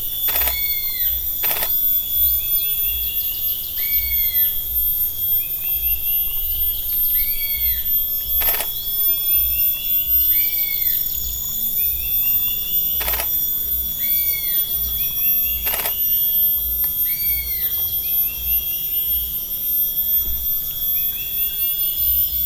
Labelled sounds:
Square-tailed Drongo-Cuckoo (Surniculus lugubris)
- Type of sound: song